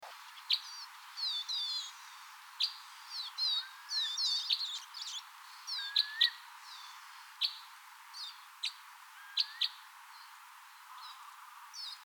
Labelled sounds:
Red Crossbill (Loxia curvirostra)
- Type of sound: flight call
- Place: Shetland, United Kingdom
- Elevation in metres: 100
- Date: 2010-08-08
- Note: Vocal type '4E'